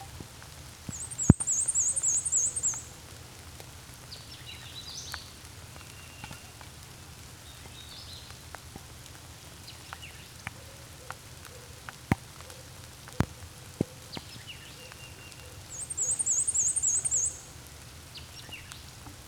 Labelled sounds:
Black-and-white Warbler (Mniotilta varia)
- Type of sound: song
- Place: 1 (near Shreveport), Caddo Parish, Louisiana, United States
- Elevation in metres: 70
- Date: 2015-04-05 08:24